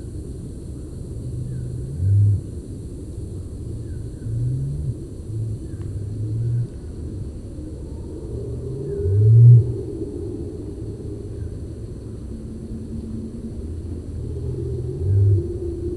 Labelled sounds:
Great Curassow (Crax rubra)
- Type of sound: booming